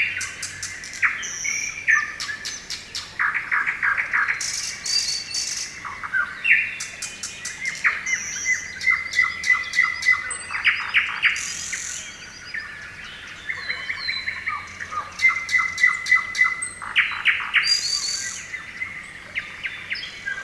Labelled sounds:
Thrush Nightingale (Luscinia luscinia)
- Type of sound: song